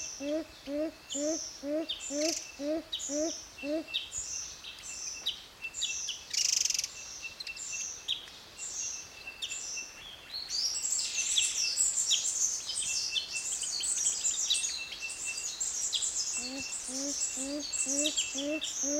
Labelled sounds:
Lemon Dove (Columba larvata)
- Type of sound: song